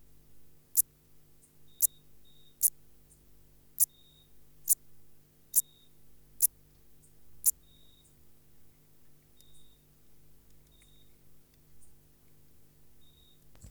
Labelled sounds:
Epirus Marbled Bush-cricket (Eupholidoptera epirotica)
- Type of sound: calling song